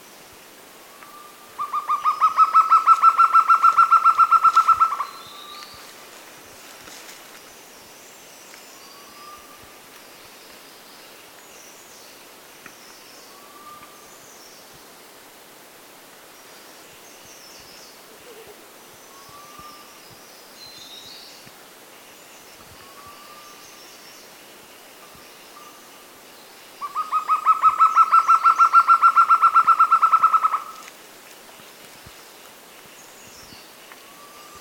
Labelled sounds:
Ward's Trogon (Harpactes wardi)
- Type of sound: song
- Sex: female
- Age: adult
- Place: Sunderview, Eaglenest, Arunachal Pradesh, India
- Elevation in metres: 2400
- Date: 2017-06-03 06:00
- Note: One female on branch in tall evergreen forest on ridge high above Bompu Camp